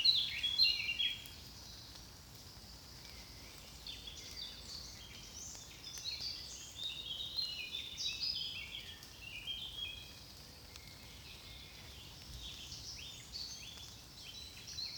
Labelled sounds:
Eurasian Blackcap (Sylvia atricapilla)